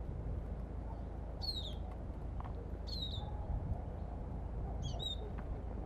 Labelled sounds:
Eurasian Siskin (Spinus spinus)
- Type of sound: call
- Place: Mykolaiv, Mykolaivs'kyi district, L'vivs'ka oblast, Ukraine
- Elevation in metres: 280
- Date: 2022-12-19 10:30